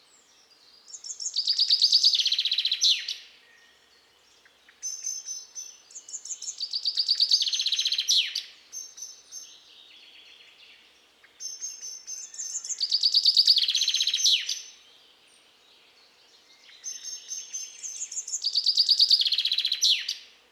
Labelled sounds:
Common Chaffinch (Fringilla coelebs)
- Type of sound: song